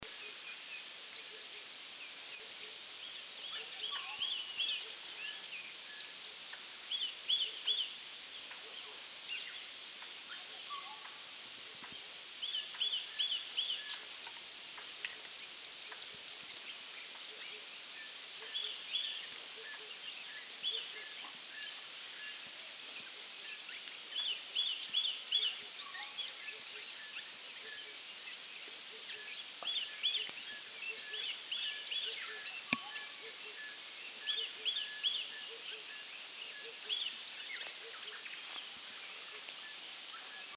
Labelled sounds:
Amani Sunbird (Hedydipna pallidigaster)
- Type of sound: call
- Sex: male
- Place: Arabuko-Sokoke Forest, Kenya
- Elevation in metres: 60
- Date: 2018-12-04 07:50